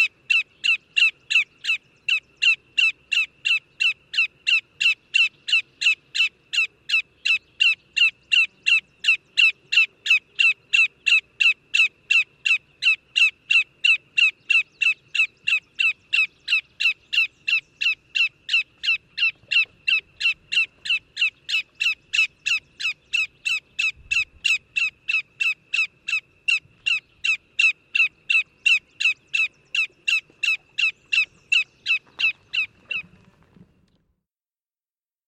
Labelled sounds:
Greater Yellowlegs (Tringa melanoleuca)
- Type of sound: alarm call